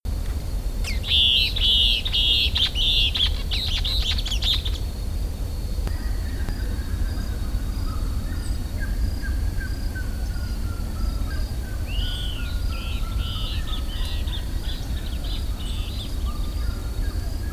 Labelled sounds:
Yellow-bellied Elaenia (Elaenia flavogaster)
- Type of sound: call, song
- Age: adult
- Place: Sede campestre da ADUFG, Hidrolândia, Goiás, Brazil
- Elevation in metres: 750
- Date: 2023-06-24 8:25
- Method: in the hand